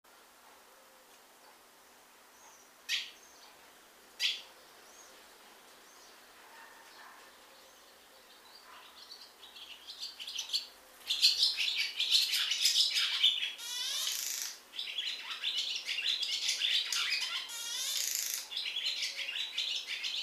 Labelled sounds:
Barn Swallow (Hirundo rustica)
- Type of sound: call, flight call, song
- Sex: female, male
- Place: chiclana, cádiz, andalucía, Spain
- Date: 2017-02-27
- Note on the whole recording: Construyendo el nido. Esta pareja cría en la lámpara del salón de una amiga, y es el segundo año que lo hacen allí. El hábitat es una serie de casas dispersas intercaladas con fragmentos de campo